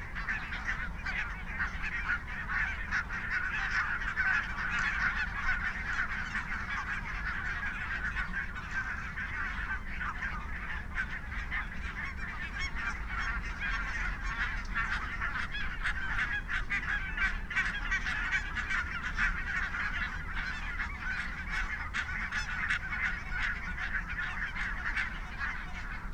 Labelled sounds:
Barnacle Goose (Branta leucopsis)